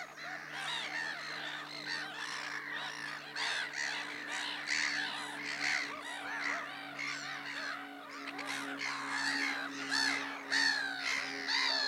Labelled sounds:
Black-headed Gull (Chroicocephalus ridibundus)
- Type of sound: call